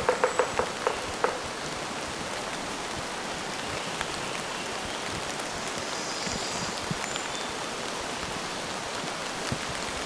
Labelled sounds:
Yellow-bellied Sapsucker (Sphyrapicus varius)
- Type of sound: call